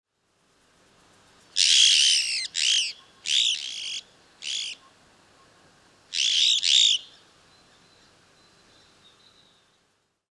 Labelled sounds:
Slaty-headed Parakeet (Psittacula himalayana)
- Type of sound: call
- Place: Benog Wildlife Sanctuary, Uttarakhand, India
- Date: 2019-04-17 16:47